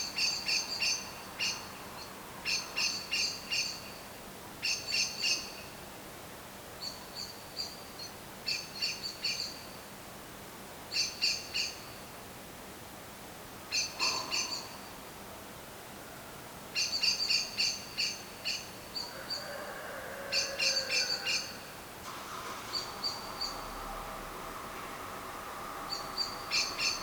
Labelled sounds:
Common Blackbird (Turdus merula)
- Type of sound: alarm call